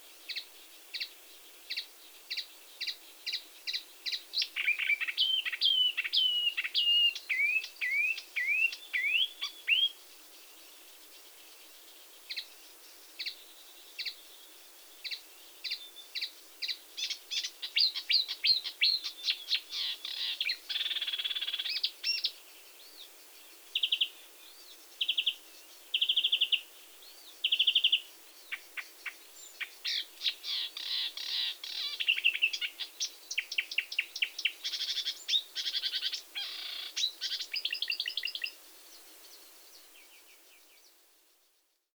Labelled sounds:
Marsh Warbler (Acrocephalus palustris)
- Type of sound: song